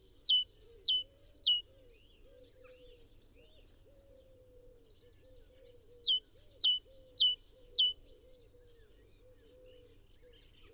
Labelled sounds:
Great Tit (Parus major)
- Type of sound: song